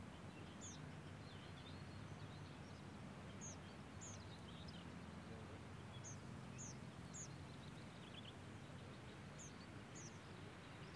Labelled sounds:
Tree Pipit (Anthus trivialis)
- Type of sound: flight call
- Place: Grenen, Skagen, Frederikshavn Municipality, North Denmark Region, Denmark
- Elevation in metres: 2
- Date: 2022-05-13 07:45